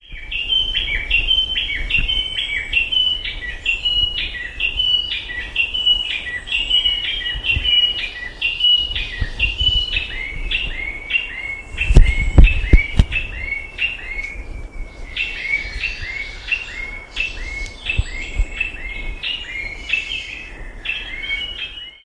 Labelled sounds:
Philippine Tailorbird (Orthotomus castaneiceps)
- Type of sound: song
- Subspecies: rabori
- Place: Mambukal, Murcia, Negros Occidental, Western Visayas, Philippines
- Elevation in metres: 400
- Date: 2012-03-13 16:00